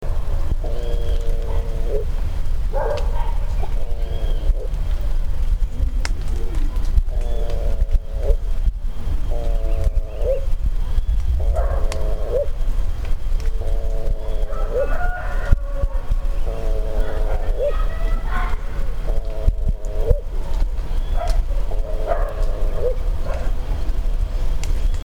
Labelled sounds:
Picazuro Pigeon (Patagioenas picazuro)
- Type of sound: call
- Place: Santo Antônio do Pinhal, São Paulo, Brazil
- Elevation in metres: 1000
- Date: 2011-06-25 10:30